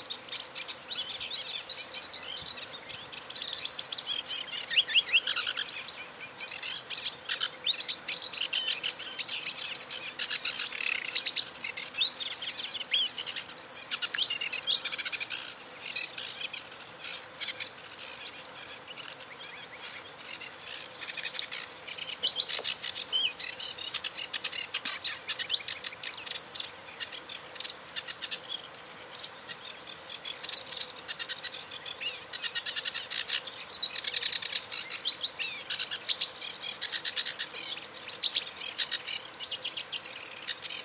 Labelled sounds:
Sedge Warbler (Acrocephalus schoenobaenus)
- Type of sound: song